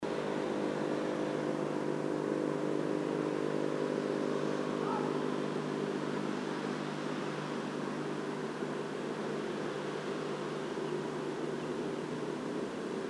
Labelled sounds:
Eurasian Bittern (Botaurus stellaris)
- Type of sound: call, flight call
- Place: Holskottelanden, Enschede, Overijssel, Netherlands
- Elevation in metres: 40
- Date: 2019-04-07 01:21